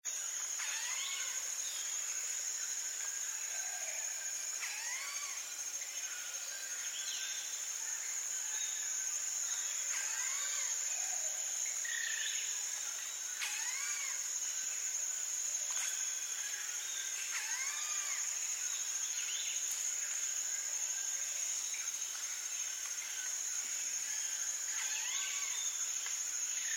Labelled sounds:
Amazonian Barred Woodcreeper (Dendrocolaptes certhia)
- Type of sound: call
- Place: ZF3, Km 41, Manaus, Brazil
- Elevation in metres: 130
- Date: 2015-09-11 05:00
- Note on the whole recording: Whining calls (possibly in response to playback of Hylexetastes perrotii) from a bird about 8-12m up on large trunks in the mid-story of terra firme forest. Recorded simultaneously by Bret Whitney